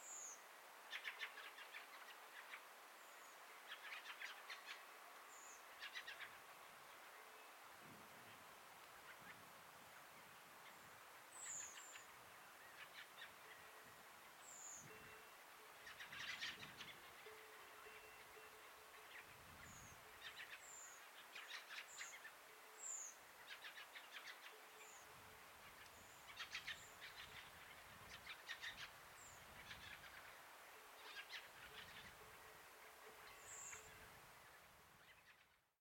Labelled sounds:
Redwing (Turdus iliacus)
- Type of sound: flight call